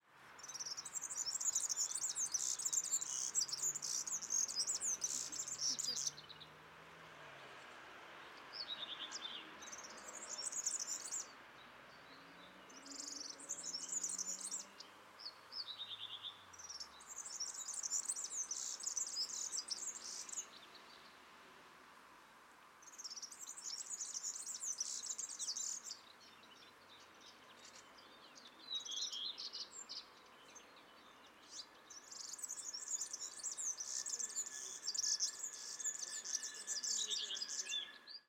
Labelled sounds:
European Serin (Serinus serinus)
- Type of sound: song
- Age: adult
- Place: Głogów (near Ruszowice), głogowski, Województwo dolnośląskie, Poland
- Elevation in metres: 100
- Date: 2023-05-03 12:00
- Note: garden